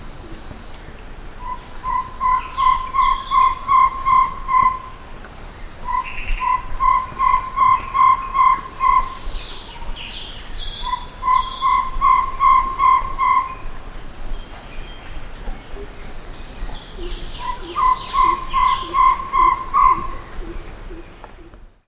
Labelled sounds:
Chestnut-backed Owlet (Glaucidium castanotum)
- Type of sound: song
- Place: Kitulgala, Kegalle, Sabaragamuwa Province, Sri Lanka
- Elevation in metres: 110
- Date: 2015-04-21 06:30